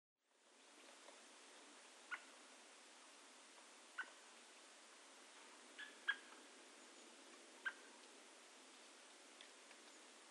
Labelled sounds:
White-backed Woodpecker (Dendrocopos leucotos)
- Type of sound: call
- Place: undisclosed, Sweden
- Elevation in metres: 50
- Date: 2013-03-24 07:30
- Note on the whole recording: Female, 2cy reintroduced bird